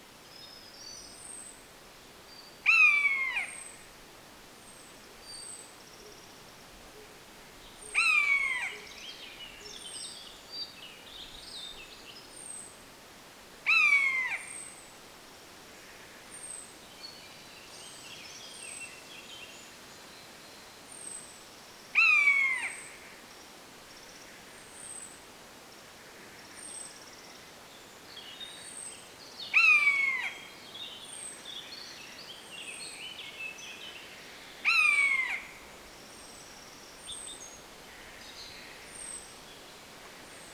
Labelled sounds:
Common Buzzard (Buteo buteo)
- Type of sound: call